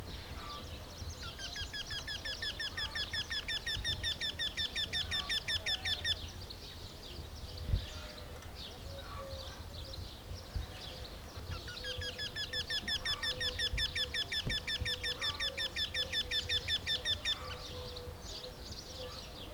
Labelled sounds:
Eurasian Wryneck (Jynx torquilla)
- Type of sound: song
- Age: adult
- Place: Cachopo, Tavira, Faro, Portugal
- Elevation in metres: 420
- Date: 2020-04-24 09:00